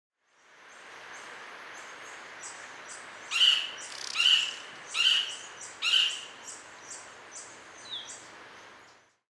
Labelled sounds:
Black-cheeked Woodpecker (Melanerpes pucherani)
- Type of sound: call
- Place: Panama Rainforest discovery center, Panama
- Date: 2015-02-25 12:00